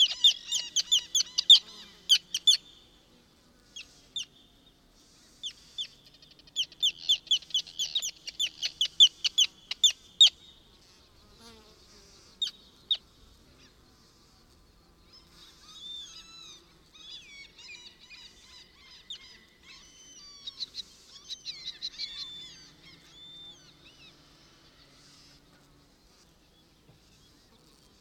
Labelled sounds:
Arctic Tern (Sterna paradisaea)